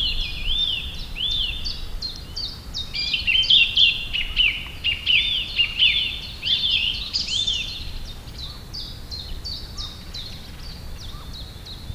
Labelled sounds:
Song Thrush (Turdus philomelos)
- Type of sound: song